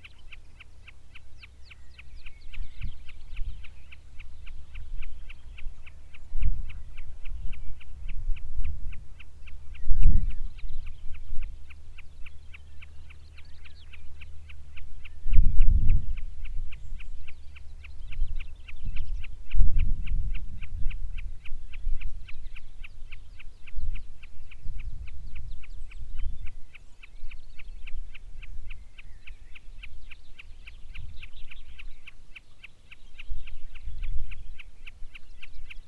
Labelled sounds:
Common Snipe (Gallinago gallinago)
- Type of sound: song